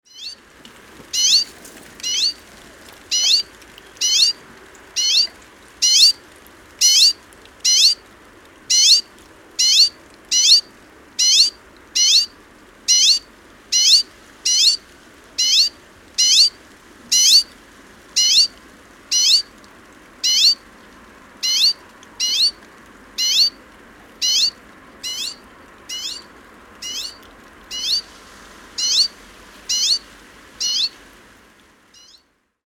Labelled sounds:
Lesser Redpoll (Acanthis cabaret)
- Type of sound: alarm call, cat alarm
- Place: Hulsig St., Skagen, Frederikshavn Municipality, North Denmark Region, Denmark
- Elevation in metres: 10
- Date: 2017-08-09 14:00